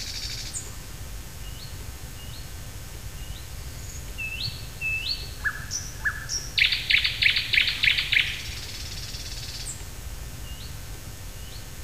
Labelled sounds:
Thrush Nightingale (Luscinia luscinia)
- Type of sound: song